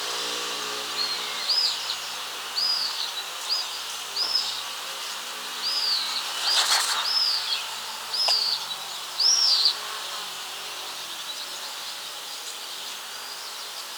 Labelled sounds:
Pallid Swift (Apus pallidus)
- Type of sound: flight call
- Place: Port-Vendres, Pyrénées-Orientales, Occitanie, France
- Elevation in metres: 50
- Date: 2018-05-20 06:30